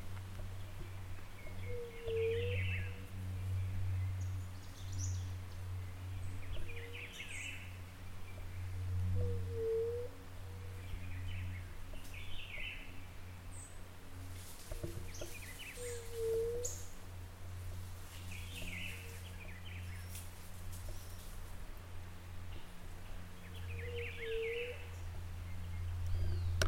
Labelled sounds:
White-tipped Dove (Leptotila verreauxi)
- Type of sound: song